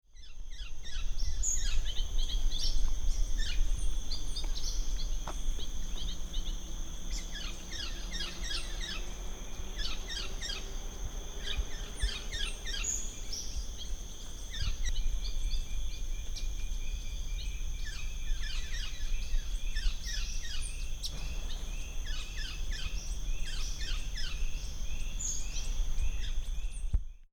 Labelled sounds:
Olive Tanager (Chlorothraupis frenata)
- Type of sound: call
- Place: Tunnel near Tarapoto, San Martin, Peru
- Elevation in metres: 950
- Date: 2008-10-28 10:15
- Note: some camera noise in background